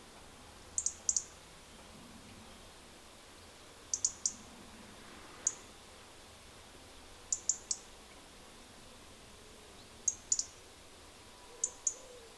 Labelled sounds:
European Robin (Erithacus rubecula)
- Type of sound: call
- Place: Bernissart, Hainaut, Wallonie, Belgium
- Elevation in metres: 20
- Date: 2020-09-02 16:30
- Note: Telinga Pro 5 + Mixpre 3. +10dB, HP Filter 1000Hz, -6dB. A bit windy